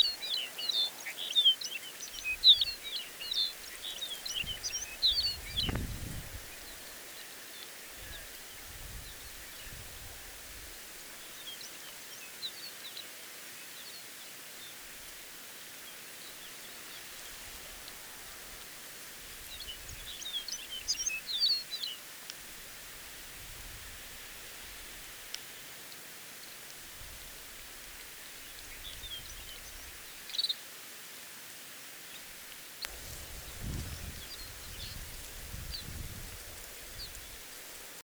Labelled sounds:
Lapland Longspur (Calcarius lapponicus)
- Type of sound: song